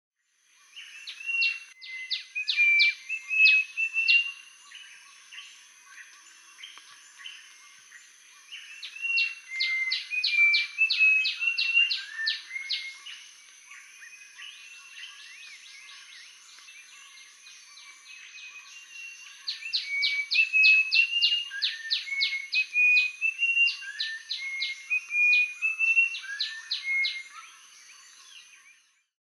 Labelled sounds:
Sooty-capped Babbler (Malacopteron affine)
- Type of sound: call, song
- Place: Swamp loop. Taman Negara, Pahang, Malaysia
- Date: 2014-05-30 07:30